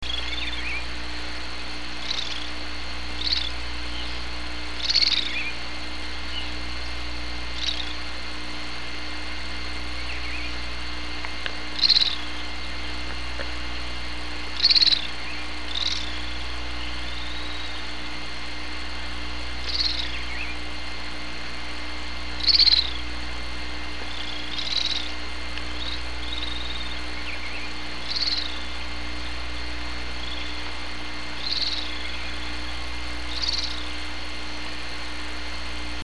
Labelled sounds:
Southern Beardless Tyrannulet (Camptostoma obsoletum)
- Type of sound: song
- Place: Praia do Gamela, Sirinhaém, Pernambuco, Brazil
- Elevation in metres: 0
- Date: 2003-10-13 9:00
- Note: Answer to play-back with the bird flying around me